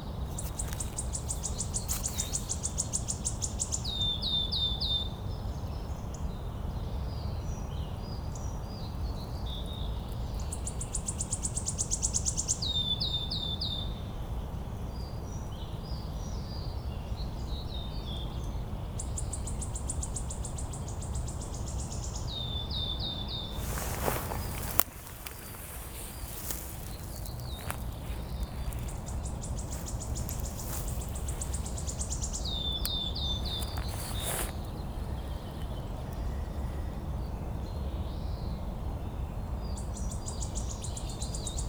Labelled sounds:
Wood Warbler (Phylloscopus sibilatrix)
- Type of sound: song